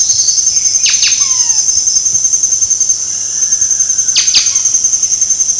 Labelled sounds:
Elegant Woodcreeper (Xiphorhynchus elegans)
- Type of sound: call
- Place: Cocha Cashu Biological Station, Manu National Park, Peru
- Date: 2001-10-02
- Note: two calls. Habitat: Evergreen lowland forest, Flood plain forest. Ref: CC12A307